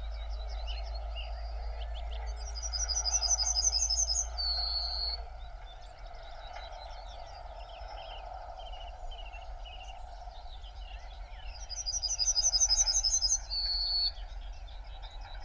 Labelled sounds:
Yellowhammer (Emberiza citrinella)